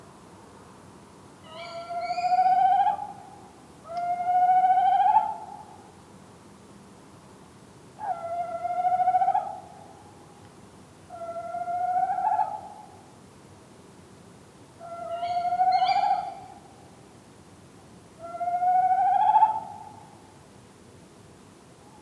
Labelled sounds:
Tawny Owl (Strix aluco)
- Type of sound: song, pulsed hooting
- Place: Kalmthout, Antwerpen, Vlaanderen, Belgium
- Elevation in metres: 20
- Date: 2020-10-23 08:00